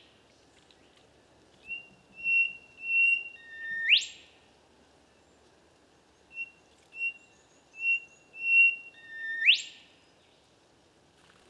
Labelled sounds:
Australian Golden Whistler (Pachycephala pectoralis)
- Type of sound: song